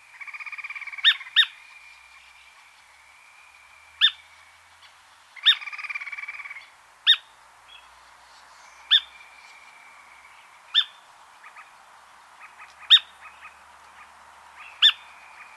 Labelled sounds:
Unicolored Tapaculo (Scytalopus unicolor)
- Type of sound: call